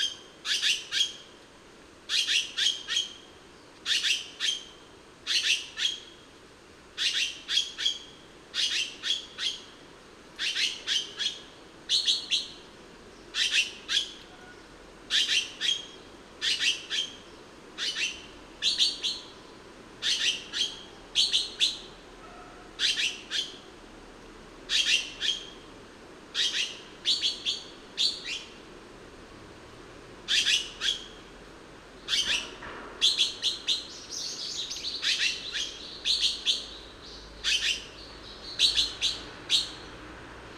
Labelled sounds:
Taiwan Blue Magpie (Urocissa caerulea)
- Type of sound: call